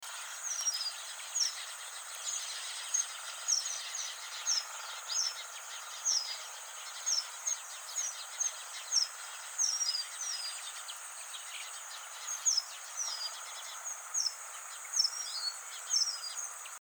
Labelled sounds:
Red Avadavat (Amandava amandava)
- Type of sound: call
- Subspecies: amandava
- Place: Vajdi, Rajkot, Gujarat, India
- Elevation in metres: 130
- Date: 2018-11-21 17:30